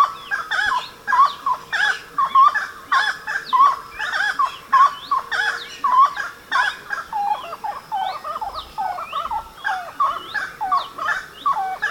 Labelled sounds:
Grey-cowled Wood Rail (Aramides cajaneus)
- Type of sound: call